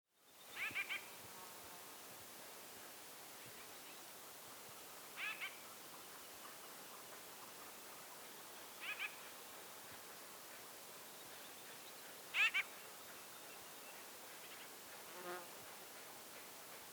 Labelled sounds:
White-winged Grosbeak (Mycerobas carnipes)
- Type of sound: call
- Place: Ziarat, Golestan Province, Iran
- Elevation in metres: 2400
- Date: 2022-04-27 08:45